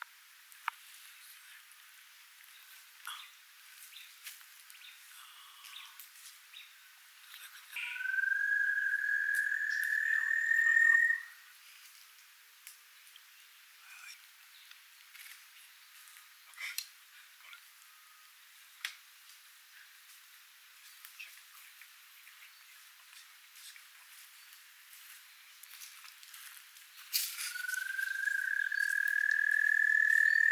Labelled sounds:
Scaly-throated Honeyguide (Indicator variegatus)
- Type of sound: call
- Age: adult
- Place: East Shewa, Oromia, Ethiopia
- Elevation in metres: 1600
- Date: 2019-11-07 10:00
- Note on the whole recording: Natural calls from a single individual about 25 meters above ground near top of a large tall tree in deep woods